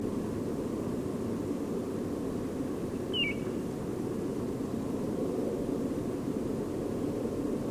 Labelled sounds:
European Golden Plover (Pluvialis apricaria)
- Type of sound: call, flight call
- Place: Driel, Overbetuwe, Gelderland, Netherlands
- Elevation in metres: 10
- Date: 2018-03-06 00:15